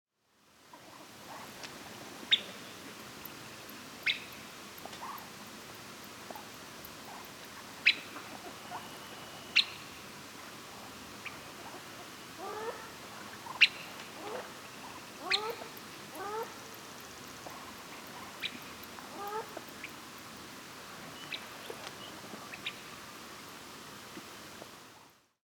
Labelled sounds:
Pink-eared Duck (Malacorhynchus membranaceus)
- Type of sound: call
- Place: Mount Wood Homestead area, Sturt NP, New South Wales, Australia
- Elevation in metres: 130
- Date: 2020-08-28 01:30